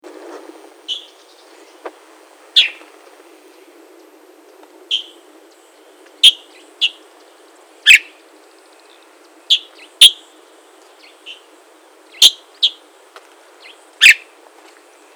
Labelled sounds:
Chalk-browed Mockingbird (Mimus saturninus)
- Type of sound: call, song
- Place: Santana do Riacho, Minas Gerais, Brazil
- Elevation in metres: 800
- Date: 2013-12-21 14:00